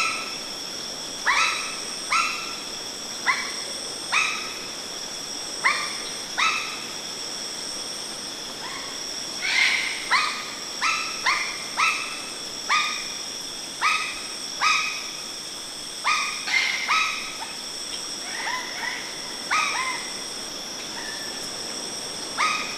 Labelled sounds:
Grey Crow (Corvus tristis)